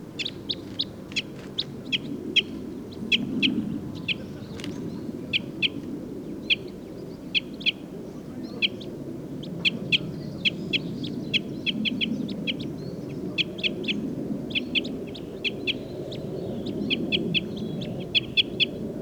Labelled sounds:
Red Crossbill (Loxia curvirostra)
- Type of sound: flight call
- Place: Garmisch-Partenkirchen, Oberbayern, Bayern, Germany
- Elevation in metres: 800
- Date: 2014-04-26